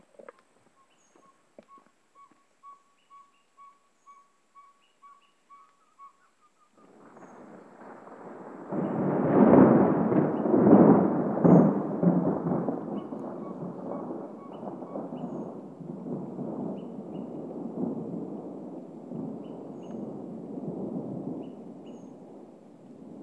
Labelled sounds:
Mountain Pygmy Owl (Glaucidium gnoma)
- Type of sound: call, song
- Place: Carretera 16--KM 286, Yécora, Sonora, Mexico
- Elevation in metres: 1700
- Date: 2015-08-14 16:15
- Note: Amplified. Loud thunder crashed as I was recording a pair of owls (both can be heard before the thunder) but to my surprise when the thunder had quieted down some both the Pygmy Owl and the Greater Pewee were still calling so I thought would be good to upload. Very mixed pine-oak. Had been doing Mountain Pygmy Owl calls prior to this. This recording was clipped from XC283533 . Same as individual in XC283531 and XC284074